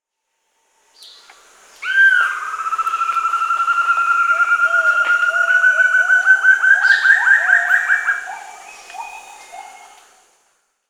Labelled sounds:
Banded Broadbill (Eurylaimus javanicus)
- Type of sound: song
- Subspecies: brookei
- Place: near Borneo Rainforest Lodge, Danum Valley, Sabah, Malaysia
- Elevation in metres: 180
- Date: 2015-07-22 09:00